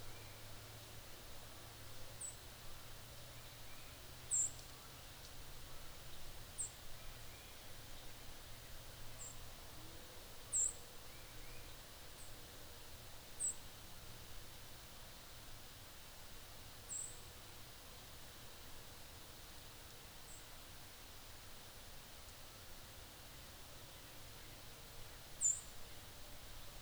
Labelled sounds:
White-throated Sparrow (Zonotrichia albicollis)
- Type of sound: flight call